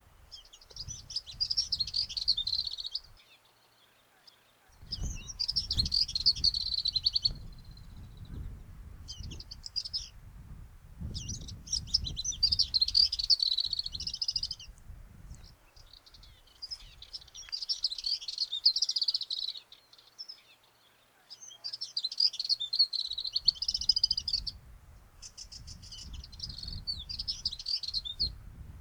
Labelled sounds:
Marmora's Warbler (Curruca sarda)
- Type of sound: song
- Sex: male
- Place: Capo Caccia, Parco Naturale Regionale di Porto Conte, Sassari, Sardegna, Italy
- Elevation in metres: 140
- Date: 2015-05-09 15:00
- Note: Song of adult male while perched atop coastal scrub. Female was around and sang as well. Location is exact